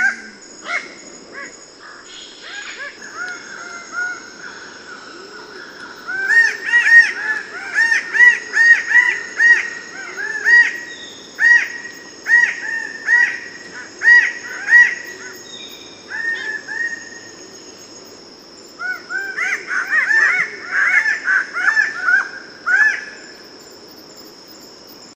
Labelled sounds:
Red Bird-of-paradise (Paradisaea rubra)
- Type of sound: display